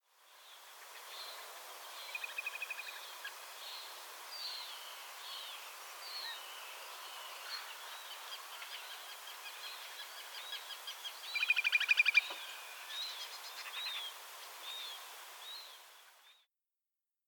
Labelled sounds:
Eurasian Whimbrel (Numenius phaeopus)
- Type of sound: flight call
- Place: Robertsfors Ö, Robertsfors Municipality, Västerbottens län, Sweden
- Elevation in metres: 0
- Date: 2020-07-21 04:00
- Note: Recorded on unattended parabola